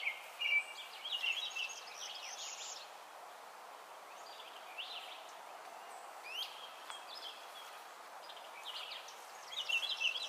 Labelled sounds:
American Robin (Turdus migratorius)